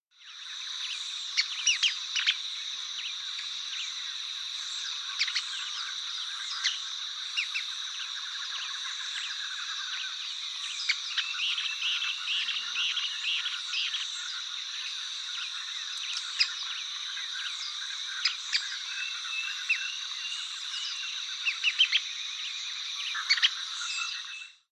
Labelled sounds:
Mouse-colored Tyrannulet (Phaeomyias murina)
- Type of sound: call
- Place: Quebrada Upaquihua, San Martín, Peru
- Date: 2008-01-02 06:45
- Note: ID certainty 90%. (Archiv. tape 525 side A track 4 seq. B)